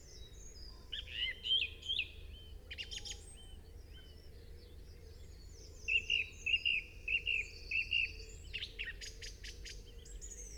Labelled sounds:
Song Thrush (Turdus philomelos)
- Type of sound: song